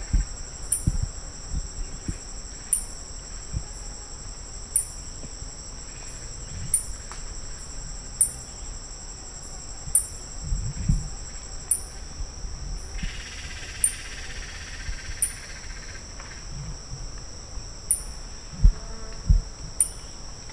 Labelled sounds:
Pectoral Sparrow (Arremon taciturnus)
- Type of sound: song